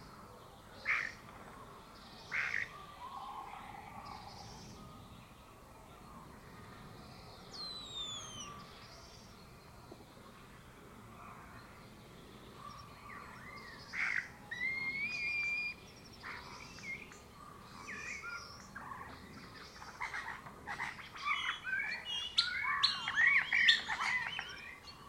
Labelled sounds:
Common Starling (Sturnus vulgaris)
- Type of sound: song